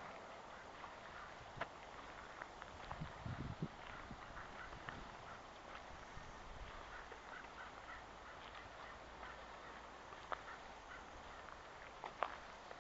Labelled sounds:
Northern Raven (Corvus corax)
- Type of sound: song